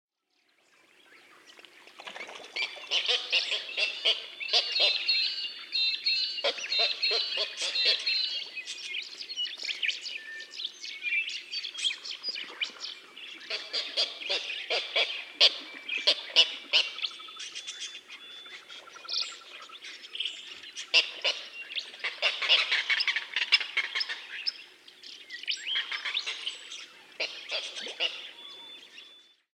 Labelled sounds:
Black-tailed Nativehen (Tribonyx ventralis)
- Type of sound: call
- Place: Mount Wood Homestead area, Sturt NP, New South Wales, Australia
- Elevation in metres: 130
- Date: 2020-08-29 07:00